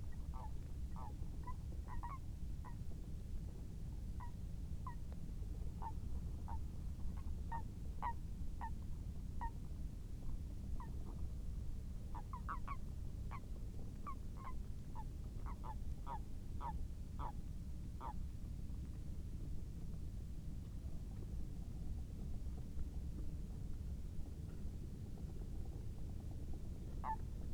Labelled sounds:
Common Toad (Bufo bufo)
- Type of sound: advertisement call